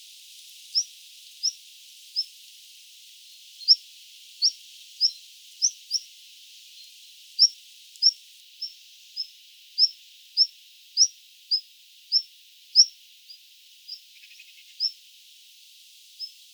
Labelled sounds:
Black Redstart (Phoenicurus ochruros)
- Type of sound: alarm call, call
- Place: Arcidosso, Provincia di Grosseto, Toscana, Italy
- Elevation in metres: 1100
- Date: 2017-09-02 19:00